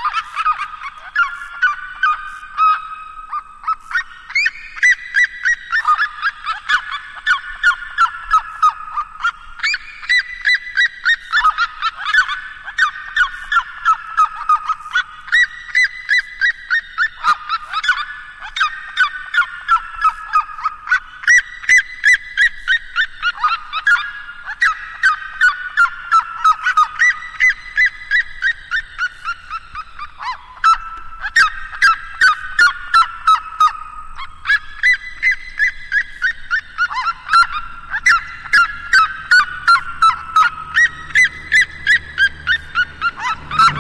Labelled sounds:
Red-legged Seriema (Cariama cristata)